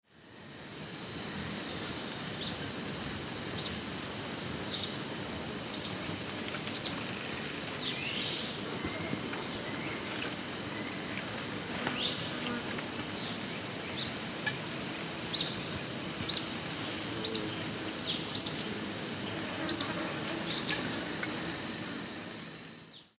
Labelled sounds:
Olive-faced Flatbill (Tolmomyias viridiceps)
- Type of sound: song
- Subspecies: viridiceps
- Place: Pastaza: chacra 7 km N Canelos, Ecuador
- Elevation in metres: 700
- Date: 1996-09-18 10:10